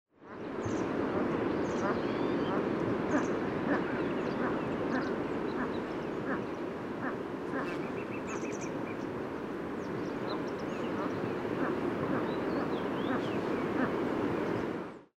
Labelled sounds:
White Eared Pheasant (Crossoptilon crossoptilon)
- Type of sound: call
- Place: Kanda Shan valley, Nangqian, Qinghai, China
- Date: 2019-07-13 18:00
- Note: Contact calls